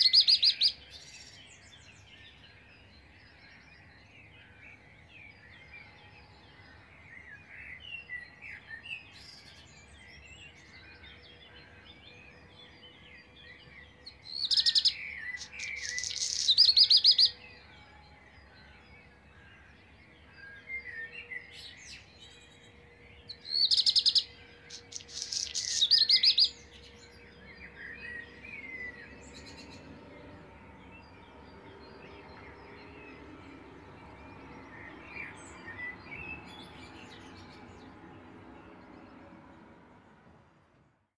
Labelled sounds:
Black Redstart (Phoenicurus ochruros)
- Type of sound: song